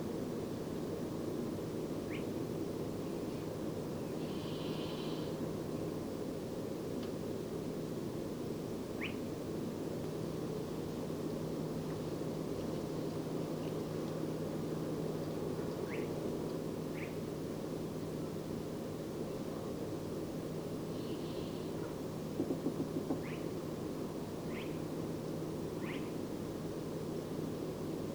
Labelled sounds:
Spotted Crake (Porzana porzana)
- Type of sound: nocturnal flight call
- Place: Great Britain (near Ulverston), Cumbria, England, United Kingdom
- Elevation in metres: 20
- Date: 2022-05-20 01:33
- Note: Originally posted as a mystery recording. 7 of 10 calls given over urban area at 01.33. Ten seconds cut from recording after 1st, 2nd and 4th calls